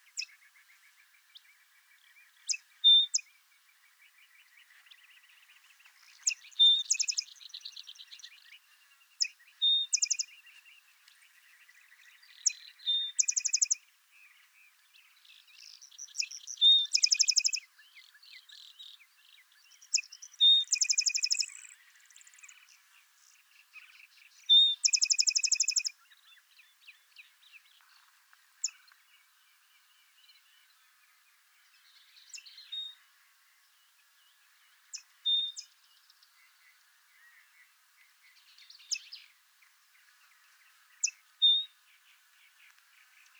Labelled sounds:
Rufous-winged Sparrow (Peucaea carpalis)
- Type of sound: song